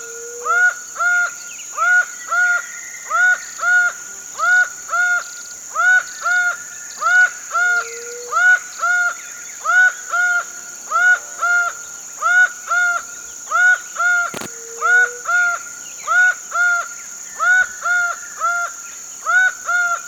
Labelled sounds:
Laughing Falcon (Herpetotheres cachinnans)
- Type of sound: song